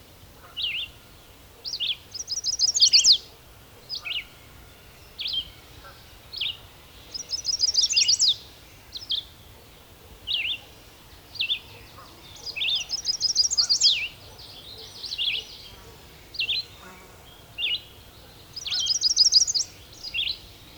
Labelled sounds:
Chestnut-sided Warbler (Setophaga pensylvanica)
- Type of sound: song